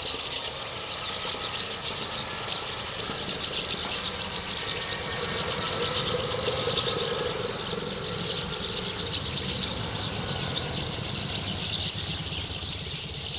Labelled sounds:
Rosy Starling (Pastor roseus)
- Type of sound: call